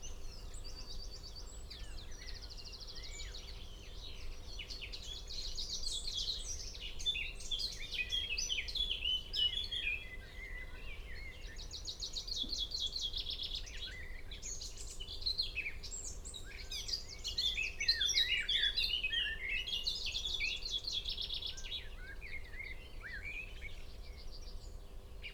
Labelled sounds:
Eurasian Blackcap (Sylvia atricapilla)
- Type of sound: song